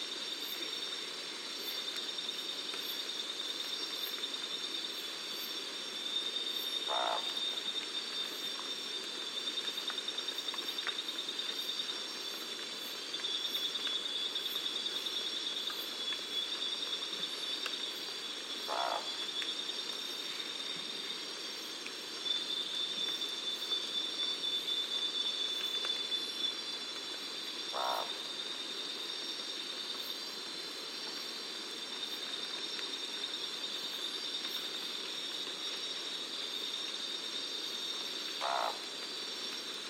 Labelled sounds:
Moluccan Scops Owl (Otus magicus)
- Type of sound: call